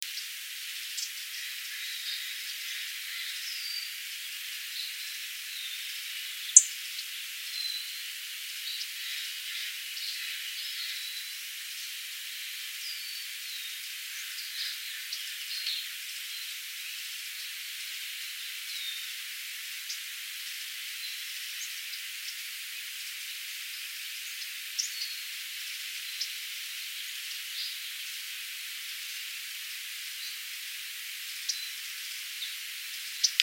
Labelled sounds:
Orange-crowned Warbler (Leiothlypis celata)
- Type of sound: call
- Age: adult
- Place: 2310 North Wygant Street, North Portland, Multnomah County, Oregon, United States
- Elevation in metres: 60
- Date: 2019-04-26 09:19